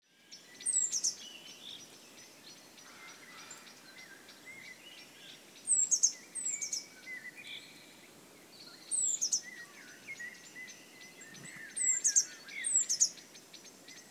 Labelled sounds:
Eurasian Blue Tit (Cyanistes caeruleus)
- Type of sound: call
- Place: Le Clat, Aude, Occitanie, France
- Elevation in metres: 1200
- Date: 2021-05-22 19:15